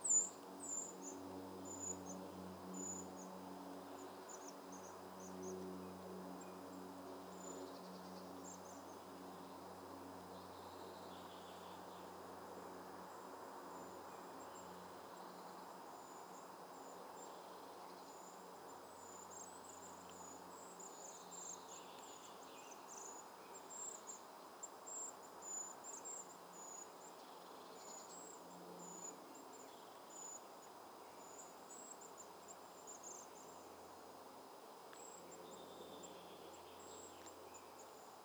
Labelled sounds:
Eurasian Treecreeper (Certhia familiaris)
- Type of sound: call